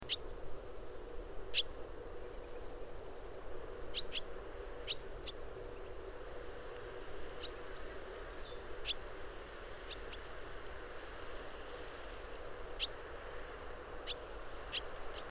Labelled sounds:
Barn Swallow (Hirundo rustica)
- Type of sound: flight call
- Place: Bellaguarda, Les Garrigues, Catalunya, Spain
- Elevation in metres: 650
- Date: 2015-08-13 11:42
- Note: small flock of five birds flying over a grassland